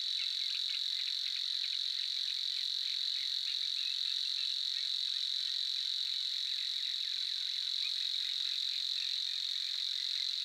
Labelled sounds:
Savi's Warbler (Locustella luscinioides)
- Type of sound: song